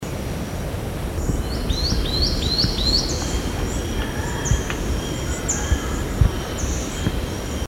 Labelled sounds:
Makira Flycatcher (Myiagra cervinicauda)
- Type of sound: song
- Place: Tawaitara 3 km E Kirakira, Makira, Solomon Islands
- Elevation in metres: 20
- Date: 2006-11-24 06:50
- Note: G. Dutson id. Not seen. Myiagra cervinicauda came in after pb, but not seen vocalising. Tape ref. B 221